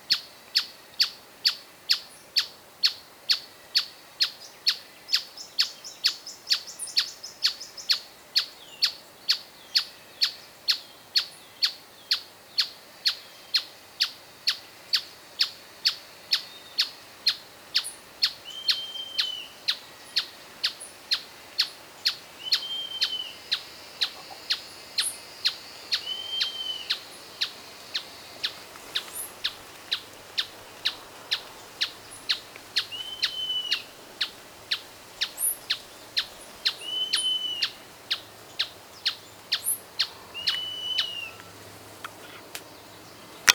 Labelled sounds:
Rock Tapaculo (Scytalopus petrophilus)
- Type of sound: song